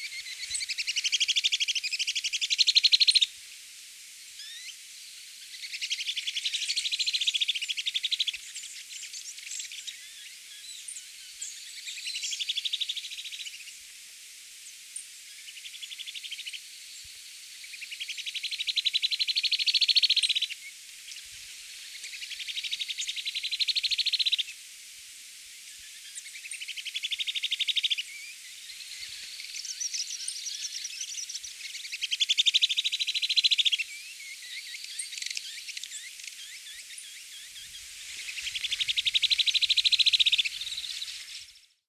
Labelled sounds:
Canyon Canastero (Asthenes pudibunda)
- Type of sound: song